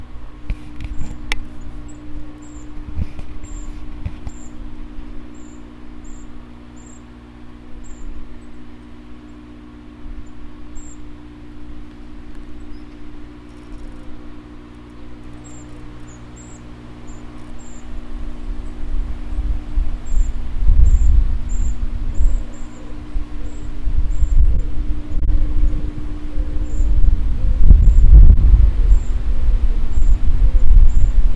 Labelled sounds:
Short-toed Treecreeper (Certhia brachydactyla)
- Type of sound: call, song
- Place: Baix Camp (near Cambrils), Tarragona, Catalunya, Spain
- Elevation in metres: 0
- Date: 2020-06-08 09:00
- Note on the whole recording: Possibly from the same group of Short-toed treecreepers (08/06/2020): (pls accept my apologies since perhaps it would've been better to present them all in one a sound file; rookie mistake)